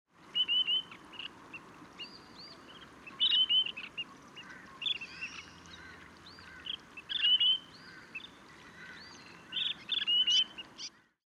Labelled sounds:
Grey-tailed Tattler (Tringa brevipes)
- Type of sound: call
- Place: Omaha beach, Ishigaki-jima, Japan
- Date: 2015-05-26 14:30